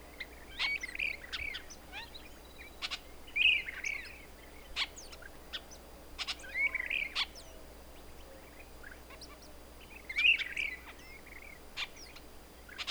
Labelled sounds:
Bullock's Oriole (Icterus bullockii)